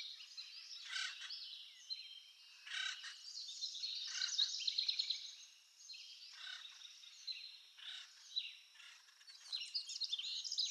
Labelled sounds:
House Wren (Troglodytes aedon)
- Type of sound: song